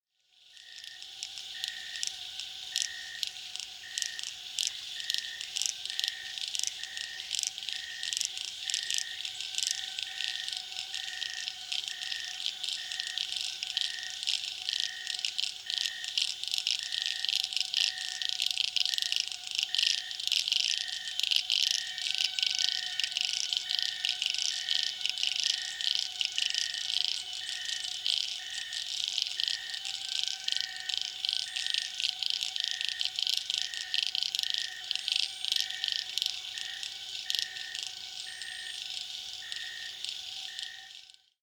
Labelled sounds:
Microhyla nepenthicola
- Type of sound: advertisement call
- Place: Kubah National Park, near Kuching, Sarawak, Malaysia
- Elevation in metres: 280
- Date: 2011-10-27 16:30